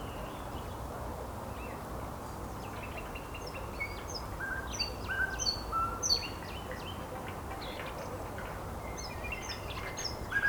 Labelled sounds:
Thrush Nightingale (Luscinia luscinia)
- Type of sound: song